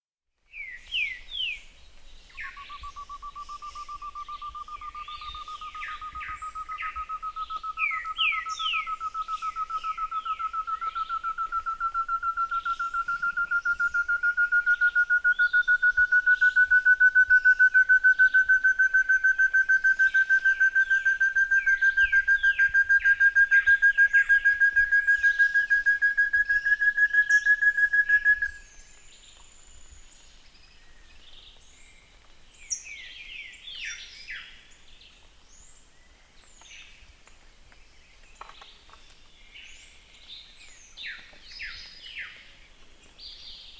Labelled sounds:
Cryptic Antthrush (Chamaeza meruloides)
- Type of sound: song
- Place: Fazenda montes claros, Sao Jose dos Campos, state of Sao Paulo, Brazil
- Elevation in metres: 700
- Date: 2011-09-18 08:30